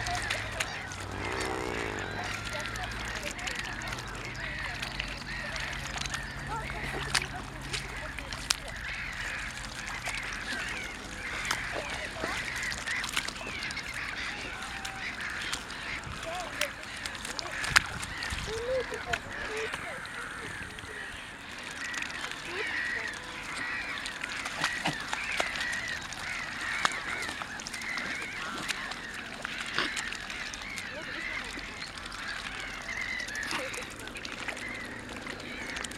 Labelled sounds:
Mute Swan (Cygnus olor)
- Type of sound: call